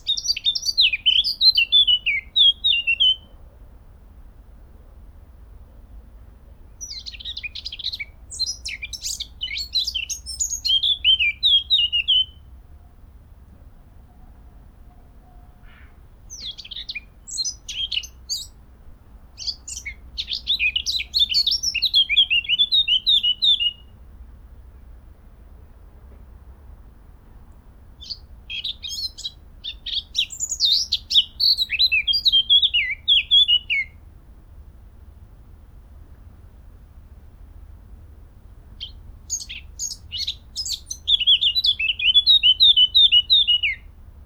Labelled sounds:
Eurasian Blackcap (Sylvia atricapilla)
- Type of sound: song